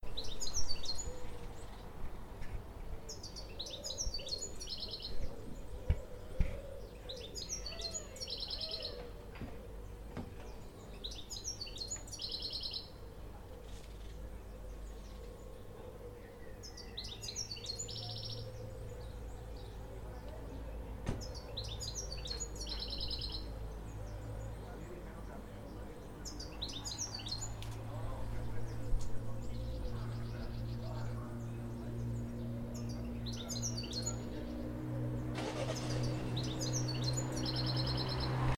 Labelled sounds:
European Goldfinch (Carduelis carduelis)
- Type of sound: song
- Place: Tarragonès (near Cambrils), Tarragona, Catalunya, Spain
- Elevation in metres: 30
- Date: 2020-05-23 08:00